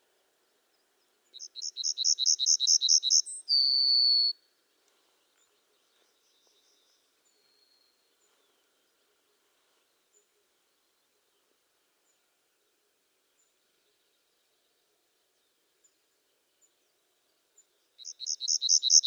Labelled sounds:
Pine Bunting (Emberiza leucocephalos)
- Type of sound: song
- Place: Kabansky District, Buryatiya Republits, Russian Federation
- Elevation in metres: 460
- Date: 2019-06-22 05:00